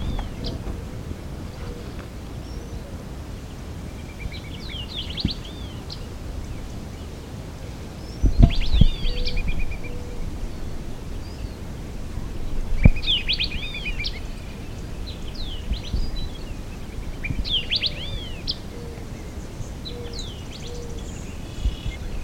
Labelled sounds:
White-eyed Vireo (Vireo griseus)
- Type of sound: song